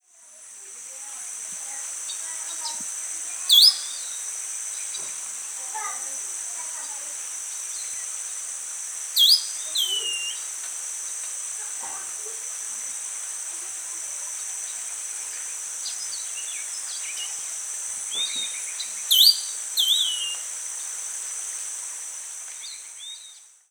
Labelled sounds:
Pink-throated Becard (Pachyramphus minor)
- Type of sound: call
- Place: Roura, Beauséjour, French Guiana
- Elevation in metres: 110
- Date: 2019-12-20 07:30